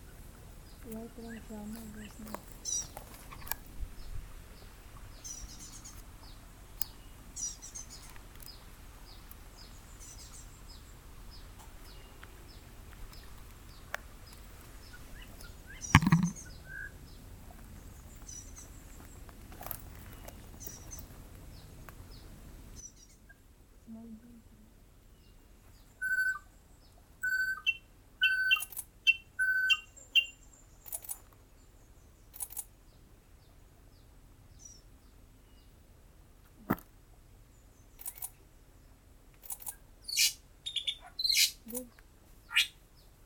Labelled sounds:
Greater Racket-tailed Drongo (Dicrurus paradiseus)
- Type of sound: call